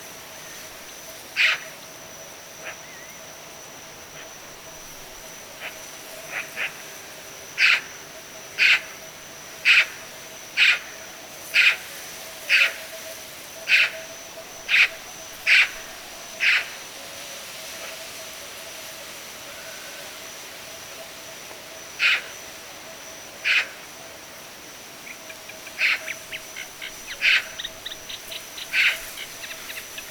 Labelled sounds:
Eurasian Magpie (Pica pica)
- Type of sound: call